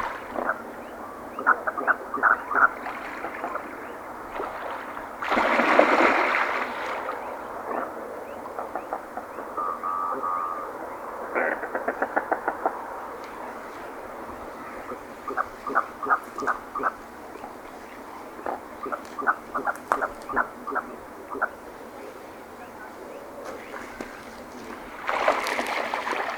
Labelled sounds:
Common Merganser (Mergus merganser)
- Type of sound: call